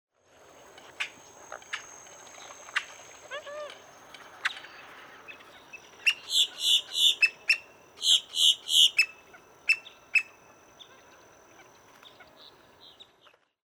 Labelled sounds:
Boat-tailed Grackle (Quiscalus major)
- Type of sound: flight call, song
- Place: Viera Wetlands, Florida, United States
- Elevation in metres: 10
- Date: 2014-01-01 09:28